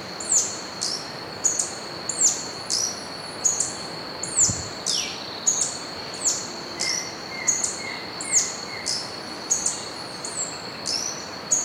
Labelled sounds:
Lazuline Sabrewing (Campylopterus falcatus)
- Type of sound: song